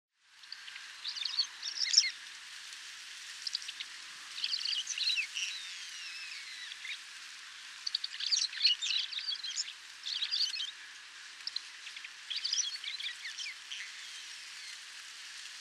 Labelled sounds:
Cuckoo-finch (Anomalospiza imberbis)
- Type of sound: song
- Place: Chiengi area, Luapula province, Zambia
- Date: 2016-09-19 16:30